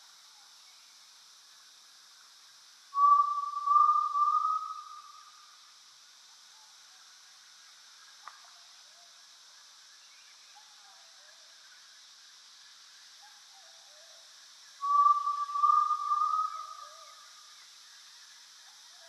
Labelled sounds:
Undulated Tinamou (Crypturellus undulatus)
- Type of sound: song